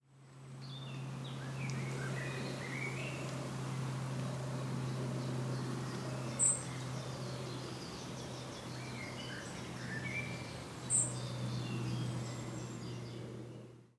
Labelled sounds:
European Turtle Dove (Streptopelia turtur)
- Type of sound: song
- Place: Naturpark Stromberg-Heuchelberg, Baden-Württemberg, Germany
- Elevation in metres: 240
- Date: 2016-06-17 14:30